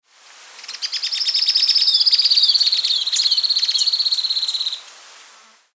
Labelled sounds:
Grey Elaenia (Myiopagis caniceps)
- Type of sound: song
- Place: Acambuco, Tartagal, Salta, Argentina
- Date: 2005-09-30